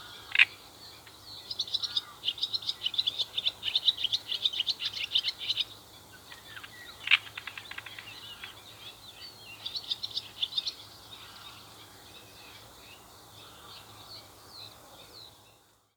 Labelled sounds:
Great Reed Warbler (Acrocephalus arundinaceus)
- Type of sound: song